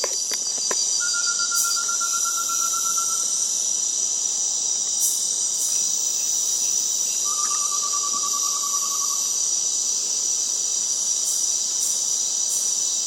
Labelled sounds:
Amazonian Pygmy Owl (Glaucidium hardyi)